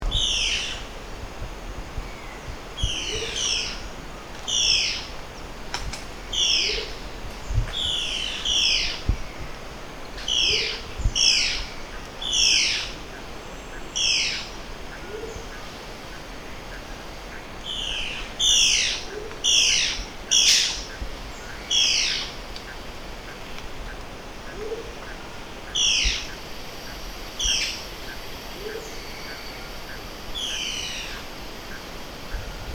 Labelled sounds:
Black-spotted Bare-eye (Phlegopsis nigromaculata)
- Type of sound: song
- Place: Cristalino Jungle Lodge, MT, Brazil
- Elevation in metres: 260
- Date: 2018-08-10 07:30
- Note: Trilha Francisco